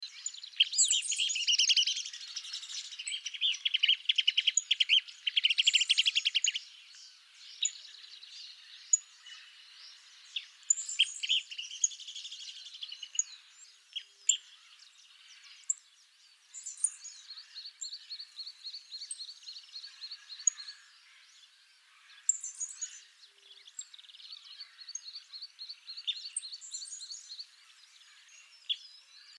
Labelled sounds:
Small-billed Elaenia (Elaenia parvirostris)
- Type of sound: call, interaction calls
- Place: Reserva Paraba Frente Roja (Armonia), Departamento de Cochabamba, Bolivia
- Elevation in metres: 1500
- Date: 2021-11-22 05:28